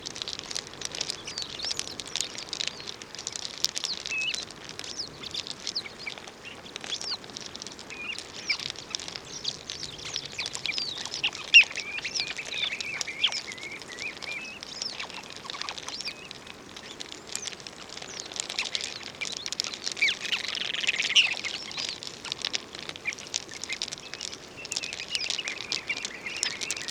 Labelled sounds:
Ruddy Turnstone (Arenaria interpres)
- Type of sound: alarm call, call, song
- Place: Île-de-Sein, Finistère, Bretagne, France
- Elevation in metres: 0
- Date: 2020-09-07 08:00